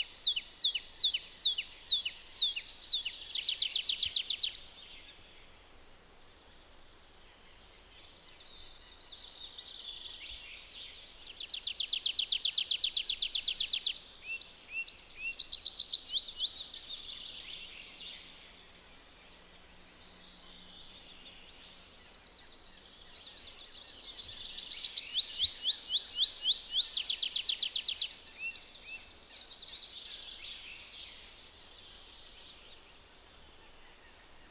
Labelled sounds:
Tree Pipit (Anthus trivialis)
- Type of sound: song